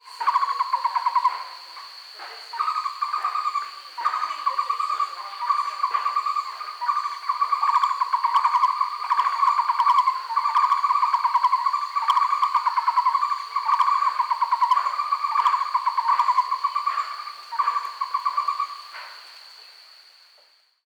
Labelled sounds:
Chinese Barbet (Psilopogon faber)
- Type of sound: song
- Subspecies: faber
- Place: Jianfengling, Hainan, China
- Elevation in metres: 1000
- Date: 2018-12-16 09:00